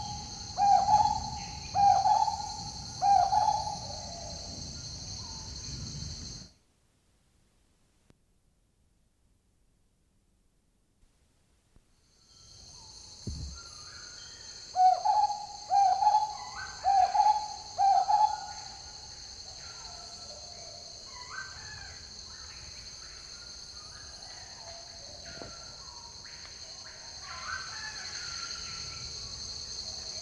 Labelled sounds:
Marbled Wood Quail (Odontophorus gujanensis)
- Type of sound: song